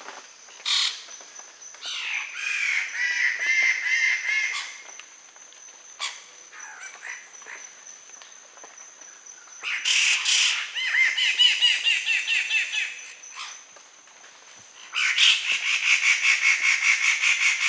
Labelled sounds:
Standardwing (Semioptera wallacii)
- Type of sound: song